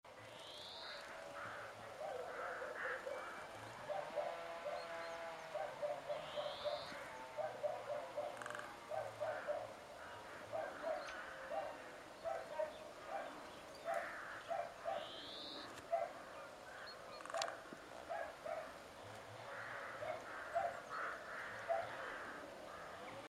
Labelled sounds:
European Greenfinch (Chloris chloris)
- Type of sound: song
- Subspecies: chloris
- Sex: male
- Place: Toky, Pidvolochys'kyi district, Ternopil's'ka oblast, Ukraine
- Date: 2018-03-24 14:59